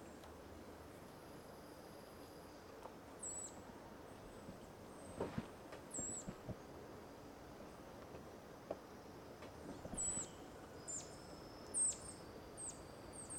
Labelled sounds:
Guayaquil Woodpecker (Campephilus gayaquilensis)
- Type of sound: drumming